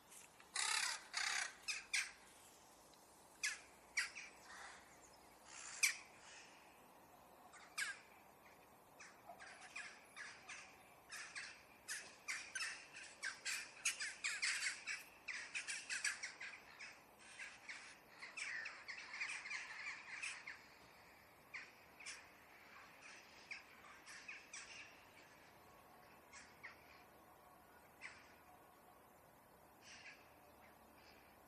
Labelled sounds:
Western Jackdaw (Coloeus monedula)
- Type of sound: flight call
- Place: Brederolaan, Eindhoven, Noord-Brabant, Netherlands
- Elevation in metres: 20
- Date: 2017-11-06 09:48